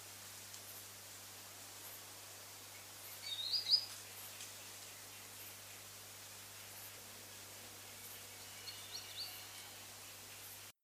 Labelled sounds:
Green Sandpiper (Tringa ochropus)
- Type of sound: nocturnal flight call
- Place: Pléhédel, Côtes-d'Armor, Bretagne, France
- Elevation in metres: 90
- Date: 2020-07-20 23:30
- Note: I guess it is Green Sandpiper but I wanted to see the appearance of the XC sonogram, sometimes different from that of Audacity (scale used). I shortened it by 8 s between the two sounds